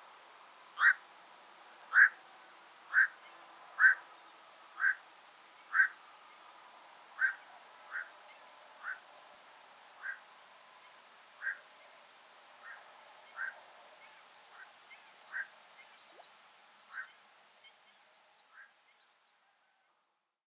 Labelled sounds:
Black-crowned Night Heron (Nycticorax nycticorax)
- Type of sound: flight call